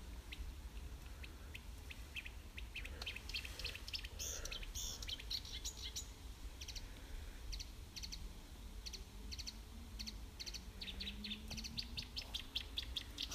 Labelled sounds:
Marsh Warbler (Acrocephalus palustris)
- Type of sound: song